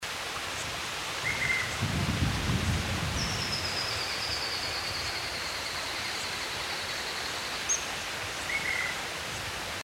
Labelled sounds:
Paramillo Tapaculo (Scytalopus canus)
- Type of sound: female advertising song?
- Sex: female
- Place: Antioquia: Páramo de Frontino camp 1, Colombia
- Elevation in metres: 3300
- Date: 2004-08-11 6:03
- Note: Tape ref. B 118